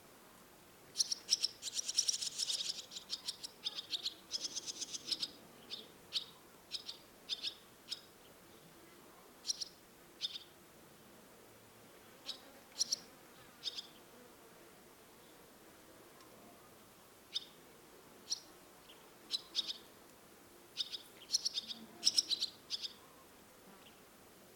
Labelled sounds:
Barn Swallow (Hirundo rustica)
- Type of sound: begging call, call
- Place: Gmina Krzemieniewo (near Bojanice), leszczyński, Wielkopolskie, Poland
- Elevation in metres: 100
- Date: 2022-08-13 14:27